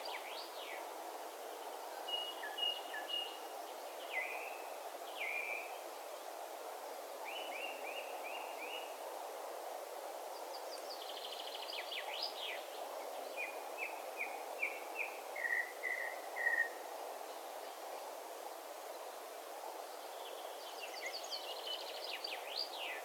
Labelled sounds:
Song Thrush (Turdus philomelos)
- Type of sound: song